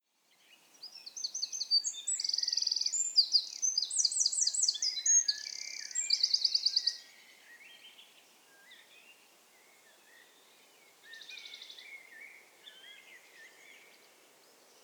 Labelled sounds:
Eurasian Wren (Troglodytes troglodytes)
- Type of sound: song
- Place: Payrin-Augmontel, Tarn, Occitanie, France
- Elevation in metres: 320
- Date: 2020-04-19 20:30